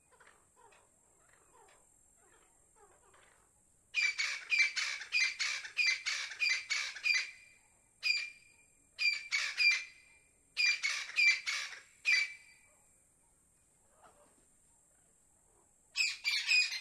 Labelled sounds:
Crested Francolin (Ortygornis sephaena)
- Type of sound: call